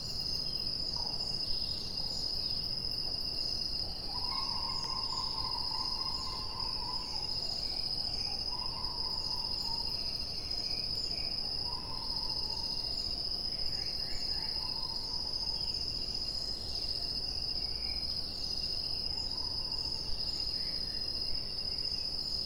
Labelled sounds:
Spot-winged Wood Quail (Odontophorus capueira)
- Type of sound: dawn song, song
- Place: Parque Nacional Iguazu: Sendero Macuco, Argentina
- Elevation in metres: 190
- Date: 2022-12-07 05:50
- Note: Recording the gate from Macuco Trail near the CIES. Grabado en la entrada del Sendero Macuco en las cercanias del CIES